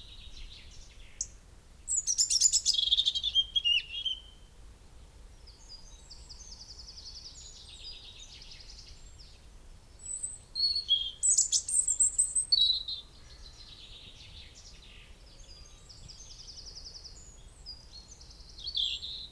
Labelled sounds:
European Robin (Erithacus rubecula)
- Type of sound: song